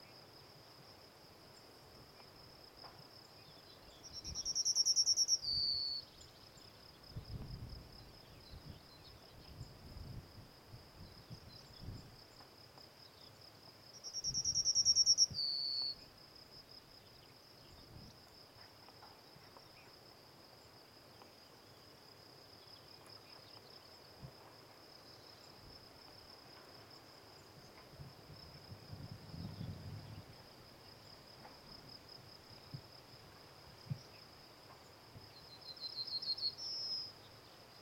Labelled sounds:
Yellowhammer (Emberiza citrinella)
- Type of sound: song